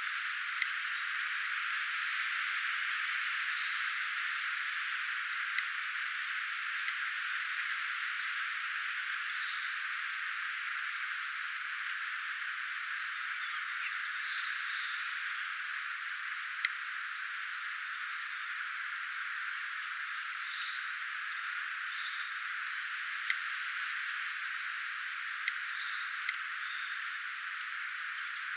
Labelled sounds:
Daurian Redstart (Phoenicurus auroreus)
- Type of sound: call